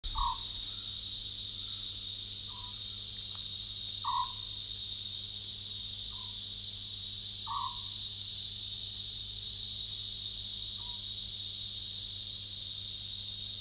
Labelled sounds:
African Scops Owl (Otus senegalensis)
- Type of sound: call
- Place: Kruger Park (near Kruger National Park), Mopani, Limpopo, South Africa
- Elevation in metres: 240
- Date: 2016-12-06 20:30
- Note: Two birds calling to one another amidst a cacophony of Cicada's. Recording taken in dense Mopane woodland within Letaba Restcamp, Kruger National Park